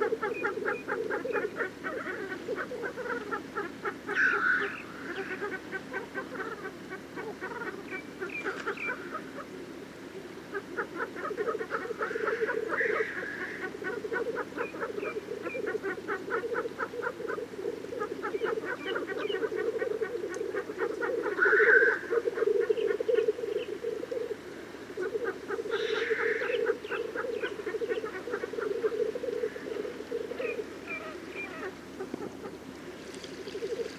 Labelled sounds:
Black Grouse (Lyrurus tetrix)